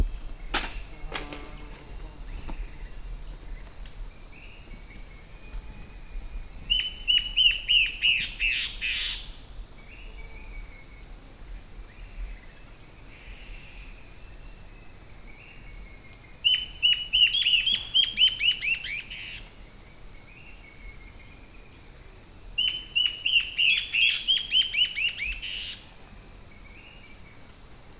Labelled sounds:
Peruvian Warbling Antbird (Hypocnemis peruviana)
- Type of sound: song
- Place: Brazil
- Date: 2009-04-13
- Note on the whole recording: track T2069